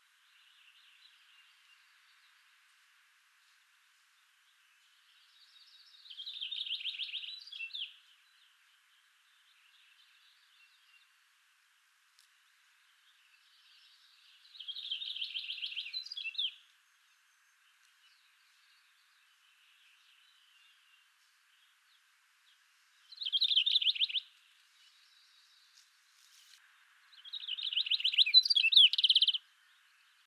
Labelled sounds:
Cassin's Finch (Haemorhous cassinii)